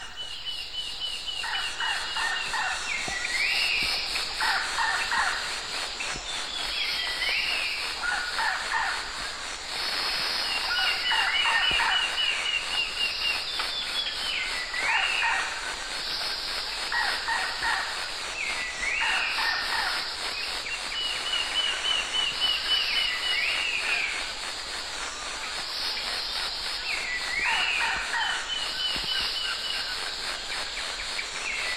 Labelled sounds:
Duida Woodcreeper (Lepidocolaptes duidae)
- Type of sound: song
- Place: Lower Rio Caura area, Bolivar, Venezuela
- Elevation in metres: 50
- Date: 1997-03-24 09:00
- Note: ID certainty 100%. (Archiv. tape 57 side A track 4 seq. B)